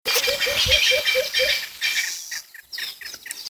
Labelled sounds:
Natal Spurfowl (Pternistis natalensis)
- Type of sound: song
- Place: Nylsvley Nature Reserve, South Africa
- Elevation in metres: 1100
- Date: 2019-01-08 18:44
- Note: no idea